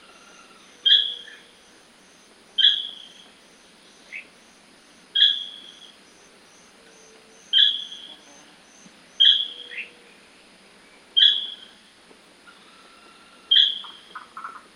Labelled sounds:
Blackish Rail (Pardirallus nigricans)
- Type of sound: Song